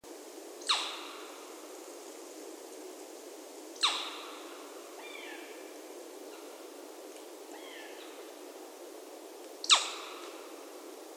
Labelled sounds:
Boreal Owl (Aegolius funereus)
- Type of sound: alarm call, call
- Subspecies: funereus
- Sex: male
- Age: adult
- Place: Gmina Augustów (near Augustów), Augustów County, Podlaskie Voivodeship, Poland
- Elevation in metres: 120
- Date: 2022-09-17 03:00